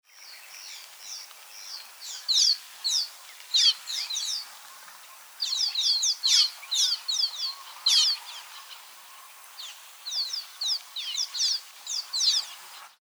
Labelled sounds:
Lesser Striped Swallow (Cecropis abyssinica)
- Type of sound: call, flight call
- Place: Lake Mburo National Park, Kiruhura, Western Region, Uganda
- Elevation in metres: 1300
- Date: 2015-02-23 07:46
- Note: Three individuals. Habitat: accacia savanna